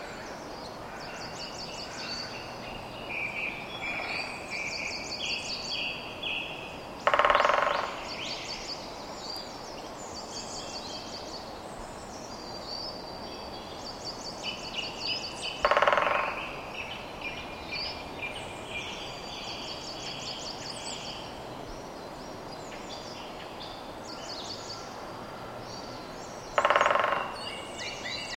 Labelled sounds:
Great Spotted Woodpecker (Dendrocopos major)
- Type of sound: drumming